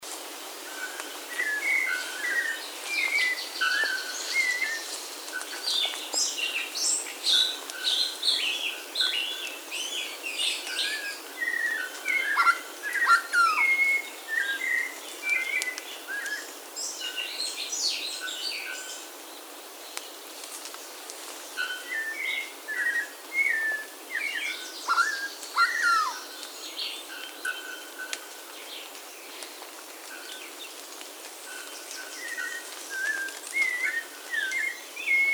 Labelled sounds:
White-necked Thrush (Turdus albicollis)
- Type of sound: song
- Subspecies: albicollis
- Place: Estrada da Graciosa, Paraná state, Brazil
- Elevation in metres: 900
- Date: 2006-11-05 08:15